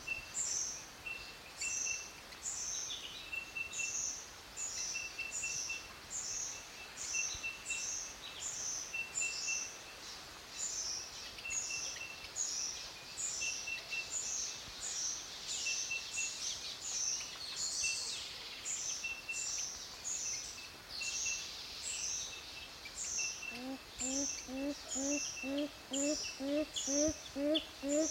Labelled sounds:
Lemon Dove (Columba larvata)
- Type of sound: song